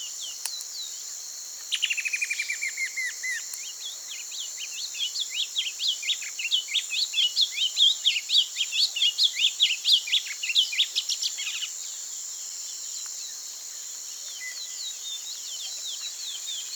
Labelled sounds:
Caqueta Seedeater (Sporophila murallae)